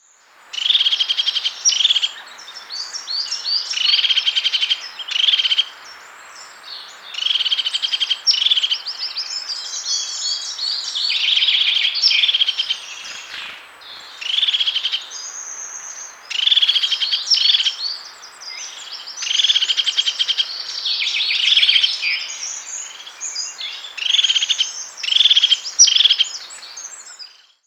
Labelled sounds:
European Crested Tit (Lophophanes cristatus)
- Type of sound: call
- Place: Serranía de Ronda (near Parauta), Málaga, Andalucía, Spain
- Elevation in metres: 1200
- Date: 2016-03-24 08:30